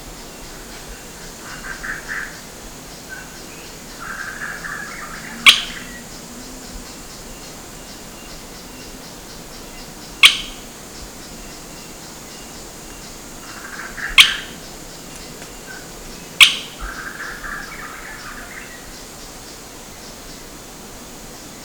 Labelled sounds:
African Goshawk (Accipiter tachiro)
- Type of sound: song